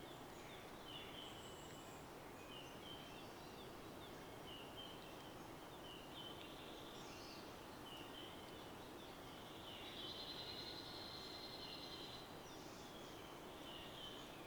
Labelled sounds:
Crimson-breasted Woodpecker (Dryobates cathpharius)
- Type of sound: call